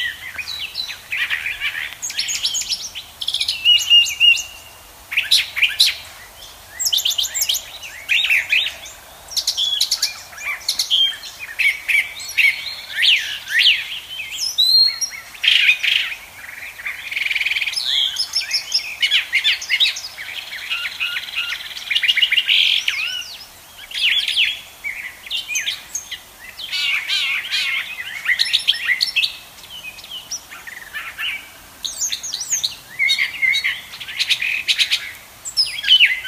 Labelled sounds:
Brown Thrasher (Toxostoma rufum)
- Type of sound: song